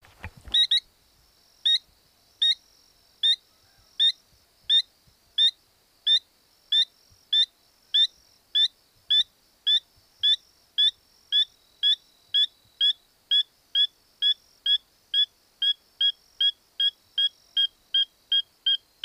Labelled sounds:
Madagascar Flufftail (Sarothrura insularis)
- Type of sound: call
- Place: Andasibe (near Menalamba), Moramanga, Faritra Alaotra-Mangoro, Madagascar
- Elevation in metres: 950
- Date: 2023-09-01 08:00